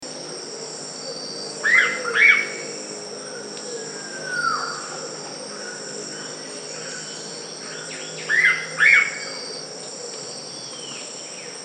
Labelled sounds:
Elegant Pitta (Pitta elegans)
- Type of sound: song
- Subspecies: vigorsii
- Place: Tanimbar Islands: Site 3 Yamdena, Maluku, Indonesia
- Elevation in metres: 60
- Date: 2013-10-30 17:05
- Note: One of the birds on XC161622, in response to playback